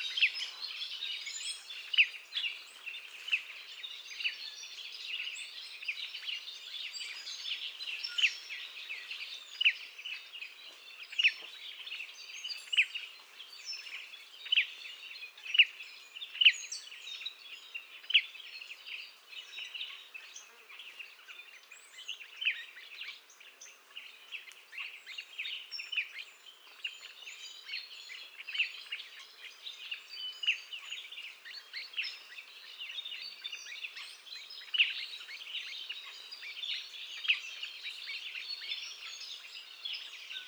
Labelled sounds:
Grey Silky-flycatcher (Ptiliogonys cinereus)
- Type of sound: call